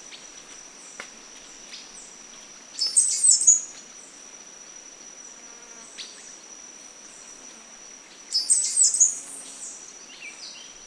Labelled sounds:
Sooty Grassquit (Asemospiza fuliginosa)
- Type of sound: canto